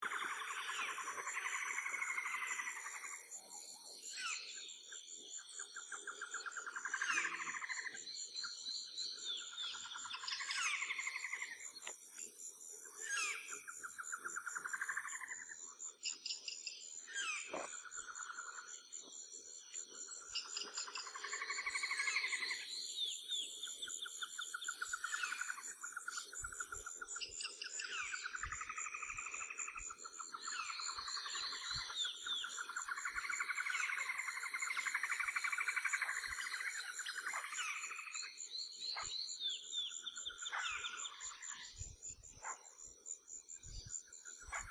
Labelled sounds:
Black-headed Trogon (Trogon melanocephalus)
- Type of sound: song
- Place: Amatique Bay Resort & Marina, Izabal, Guatemala
- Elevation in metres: 10
- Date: 2015-05-17 10:00